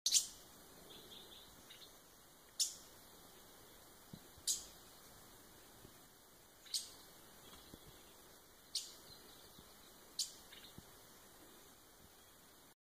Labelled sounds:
Black-headed Grosbeak (Pheucticus melanocephalus)
- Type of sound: call
- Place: Gila, Grant County, New Mexico, United States
- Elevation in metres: 2600
- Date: 2015-06-27 14:00
- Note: female calling, two males nearby